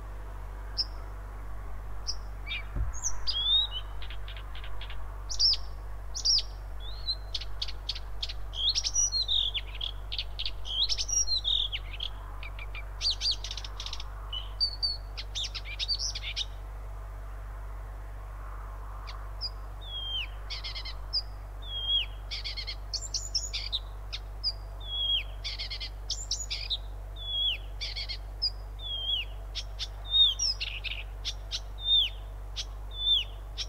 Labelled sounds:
Blyth's Reed Warbler (Acrocephalus dumetorum)